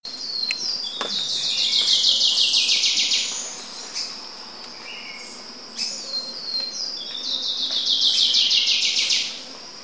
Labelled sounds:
Buff-rumped Warbler (Myiothlypis fulvicauda)
- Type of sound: song
- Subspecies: semicervina
- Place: Milpe Garden, Ecuador
- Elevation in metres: 400
- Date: 2017-10-31 08:30